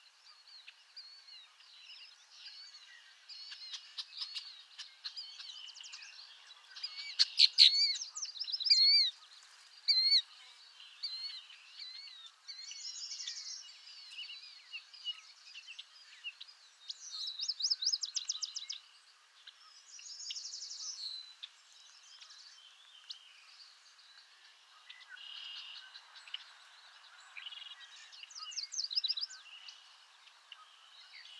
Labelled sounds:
Red-winged Blackbird (Agelaius phoeniceus)